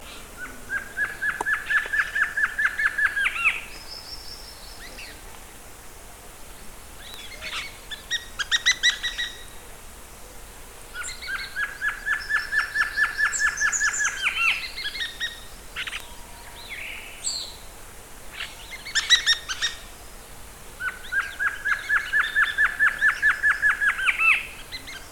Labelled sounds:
Black-crested Antshrike (Sakesphorus canadensis)
- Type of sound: song
- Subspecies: pulchellus
- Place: Guadeloupe area, Lara, Venezuela
- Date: 2000-07-22 11:00
- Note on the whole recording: ID certainty 100%. (Archiv. tape 111 side A track 46 seq. B)